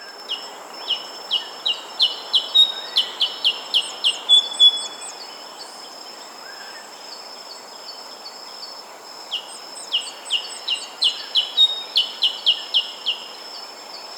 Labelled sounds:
Black-headed Bulbul (Brachypodius melanocephalos)